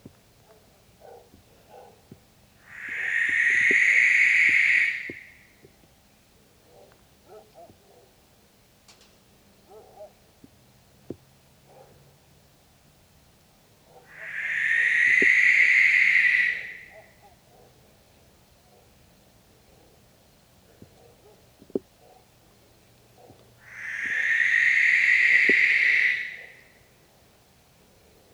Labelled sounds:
Western Barn Owl (Tyto alba)
- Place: Aljarafe (near Castilleja del Campo), Seville, Andalusia, Spain
- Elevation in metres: 50
- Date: 2023-01-20 19:40
- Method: in the hand